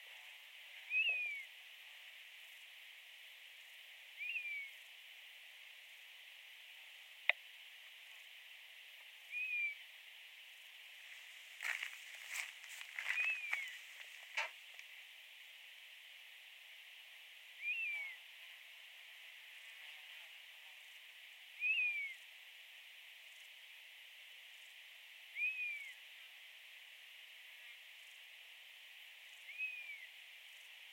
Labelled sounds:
European Honey Buzzard (Pernis apivorus)
- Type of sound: flight call
- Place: Saint-Georges-lès-Baillargeaux, Vienne, Nouvelle-Aquitaine, France
- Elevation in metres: 120
- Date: 2020-08-05 11:40